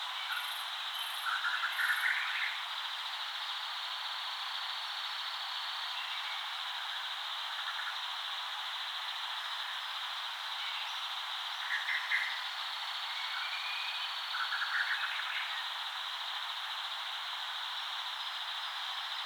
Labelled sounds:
Tanzanian Illadopsis (Illadopsis distans)
- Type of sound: song